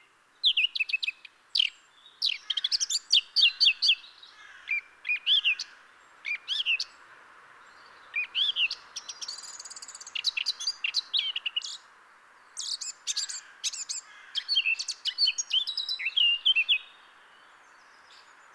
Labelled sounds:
Eurasian Blackcap (Sylvia atricapilla)
- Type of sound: song